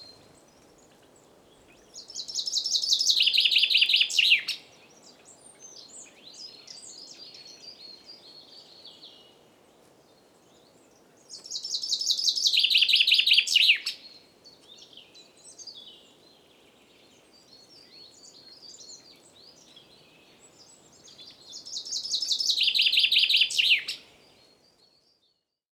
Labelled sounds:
Common Chaffinch (Fringilla coelebs)
- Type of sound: song